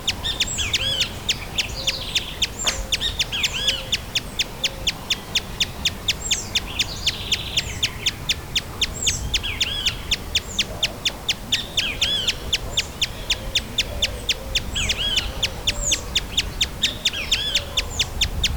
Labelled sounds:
Sombre Hummingbird (Eupetomena cirrochloris)
- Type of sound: song